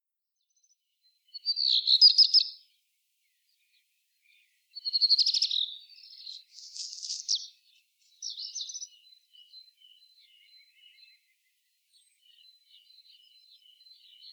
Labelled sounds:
Black Redstart (Phoenicurus ochruros)
- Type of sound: song
- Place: Neuve-Église, Bas-Rhin, Alsace, France
- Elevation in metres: 300
- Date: 2015-04-08 06:34